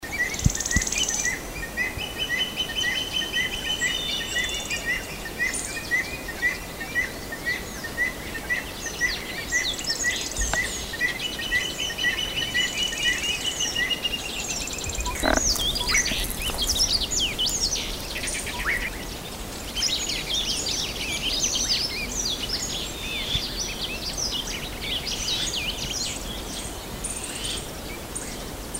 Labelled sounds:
Chestnut-crowned Sparrow-Weaver (Plocepasser superciliosus)
- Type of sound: song
- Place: Mole National Park, Ghana
- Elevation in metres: 100
- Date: 2010-03-07
- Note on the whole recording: A group of several birds chasing each other around some bushes in front of the Mole Motel, a few rattles interspreced with song